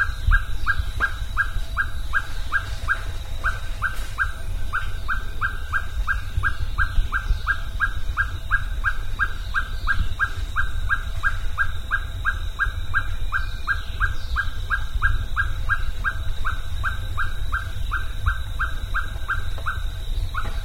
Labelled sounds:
Blackish Tapaculo (Scytalopus latrans)
- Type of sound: song